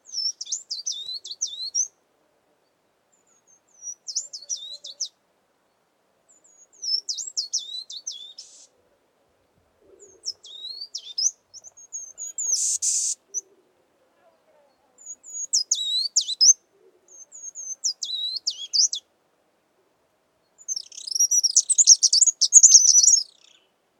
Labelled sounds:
Fairy Flycatcher (Stenostira scita)
- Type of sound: song